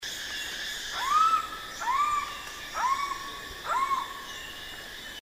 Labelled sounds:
Princess Stephanie's Astrapia (Astrapia stephaniae)
- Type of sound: female calling
- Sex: female
- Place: 'Ambua Lodge', Southern Highlands, Papua New Guinea
- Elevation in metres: 2400
- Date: 2009-07-04 09:00